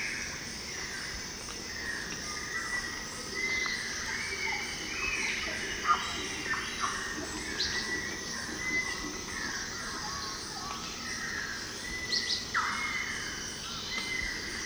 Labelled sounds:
Spot-backed Antbird (Hylophylax naevius)